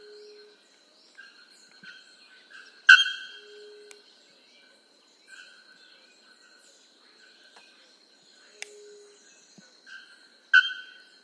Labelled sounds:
Bare-throated Bellbird (Procnias nudicollis)
- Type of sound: song
- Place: Mambucaba, Rio de Janeiro, Brazil
- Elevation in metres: 20
- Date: 2016-08-31 08:00